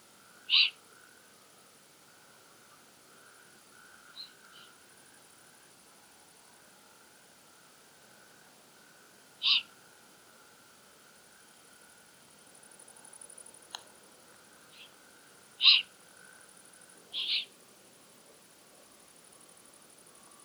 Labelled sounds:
Eurasian Eagle-Owl (Bubo bubo)